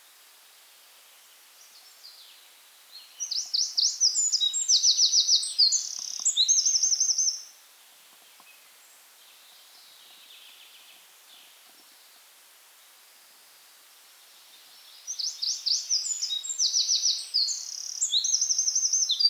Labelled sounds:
Eurasian Wren (Troglodytes troglodytes)
- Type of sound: song